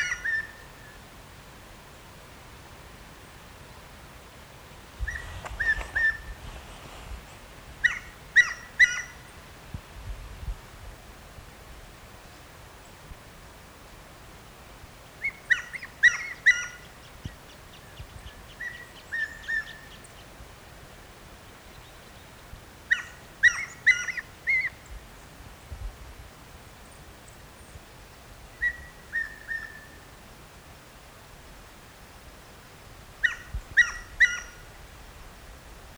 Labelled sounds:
Tawny Antpitta (Grallaria quitensis)
- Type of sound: song